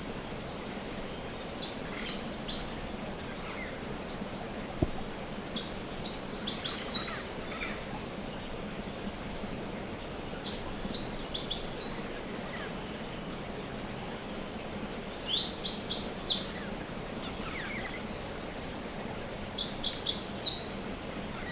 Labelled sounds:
Dusky-headed Brushfinch (Atlapetes fuscoolivaceus)
- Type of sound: song